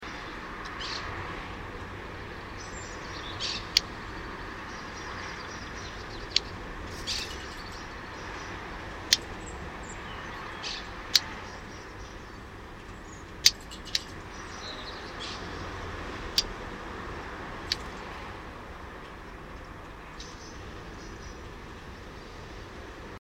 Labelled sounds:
Black Redstart (Phoenicurus ochruros)
- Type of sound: alarm call, call
- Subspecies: gibraltariensis
- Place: Premià de Mar, Spain
- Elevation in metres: 0
- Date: 2020-12-12 08:00